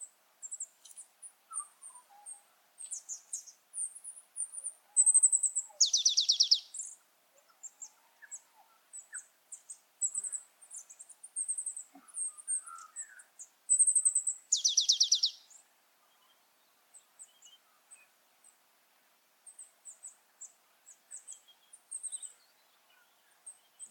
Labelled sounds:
Striated Grasswren (Amytornis striatus)
- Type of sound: song